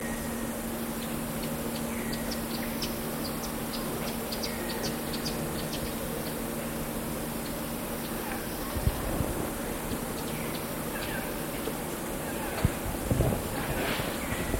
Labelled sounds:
Pygmy Longbill (Oedistoma pygmaeum)
- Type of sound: song
- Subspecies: pygmaeum
- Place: Tangguh, West Papua, Indonesia
- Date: 2002-03-29 10:30